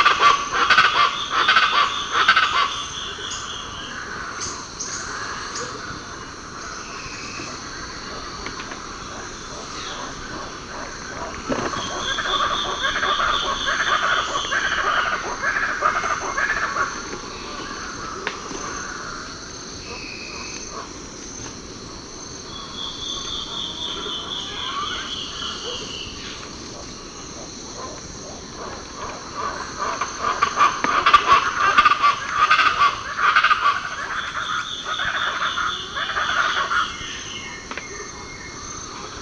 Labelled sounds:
Speckled Chachalaca (Ortalis guttata)
- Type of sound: song